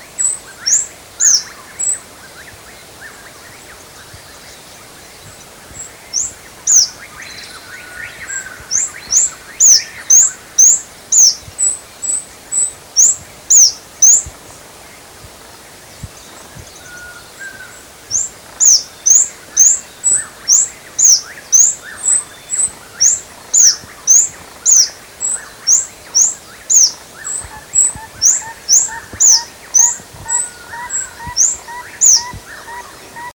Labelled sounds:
Grey-browed Brushfinch (Arremon assimilis)
- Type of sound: song